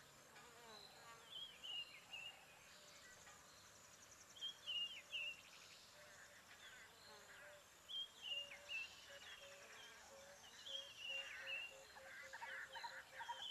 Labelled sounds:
Dark Chanting Goshawk (Melierax metabates)
- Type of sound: call